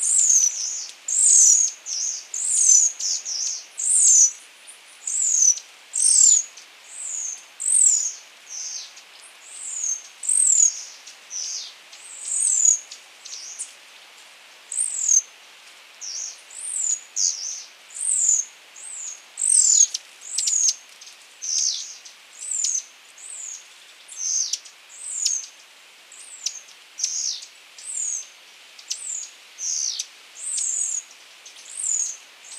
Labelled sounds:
Mountain Wren (Troglodytes solstitialis)